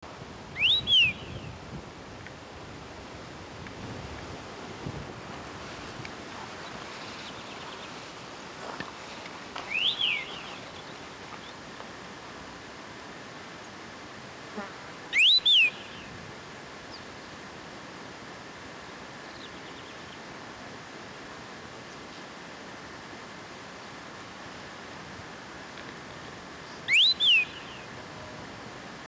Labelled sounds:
Black-billed Shrike-Tyrant (Agriornis montanus)
- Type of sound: Song
- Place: Highlands of Quiñota, Chumbivilcas - Cusco, Peru
- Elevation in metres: 4100
- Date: 2008-11-20 13:00